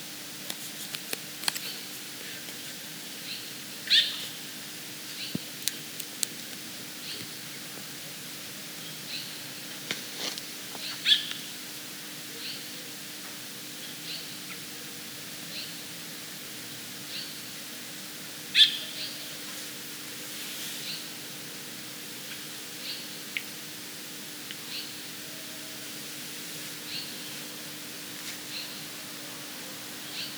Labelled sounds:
Austral Thrush (Turdus falcklandii)